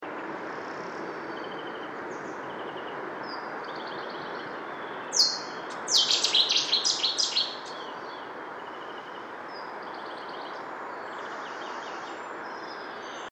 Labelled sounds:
Cetti's Warbler (Cettia cetti)
- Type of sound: song
- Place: London Borough of Newham (near London), Greater London, England, United Kingdom
- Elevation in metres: 10
- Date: 2016-05-13 07:00